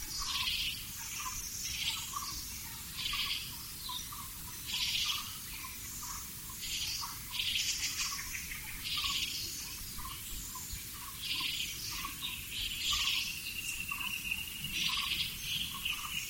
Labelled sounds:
Mugimaki Flycatcher (Ficedula mugimaki)
- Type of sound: call
- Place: Mount Kerinci, West Sumatra, Sumatra, Indonesia
- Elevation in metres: 2100
- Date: 2015-02-26 14:00